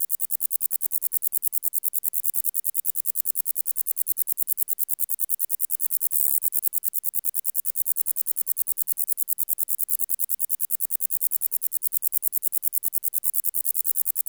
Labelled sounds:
Croatian Meadow Bush-cricket (Bicolorana kraussi)
- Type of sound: calling song